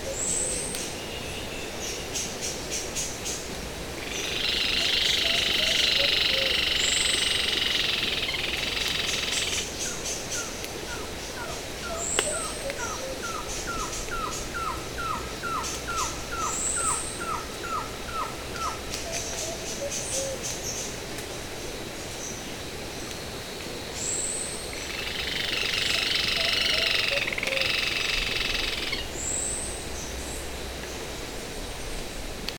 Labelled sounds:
Pale-browed Treehunter (Cichlocolaptes leucophrus)
- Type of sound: song